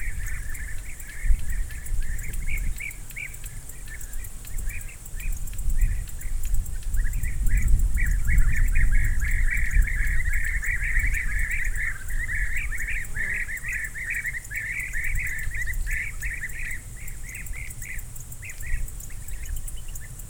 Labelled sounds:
European Bee-eater (Merops apiaster)